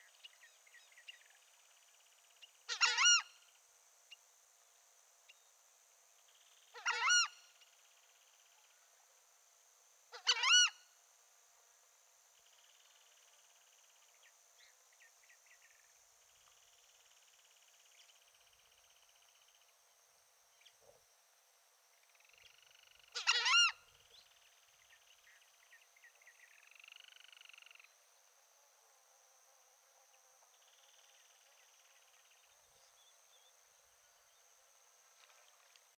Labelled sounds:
Southern Screamer (Chauna torquata)
- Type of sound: call